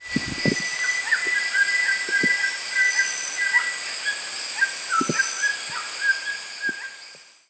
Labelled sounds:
Rusty Tinamou (Crypturellus brevirostris)
- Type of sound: song
- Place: Kourou, piste de la Montagne Plomb, French Guiana
- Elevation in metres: 10
- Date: 2020-01-12 17:00
- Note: One spontaneous isolated song